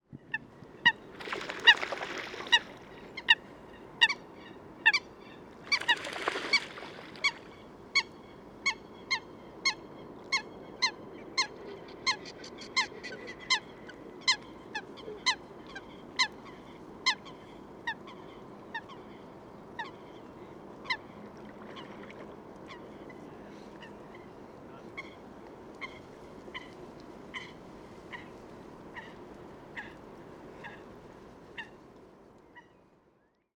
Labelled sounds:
Eurasian Coot (Fulica atra)
- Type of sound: call
- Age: adult
- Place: Lektorsstigen (near Stockholm), Stockholm Municipality, Stockholms län, Sweden
- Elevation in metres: 20
- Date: 2023-04-30 10:00
- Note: Territorial dispute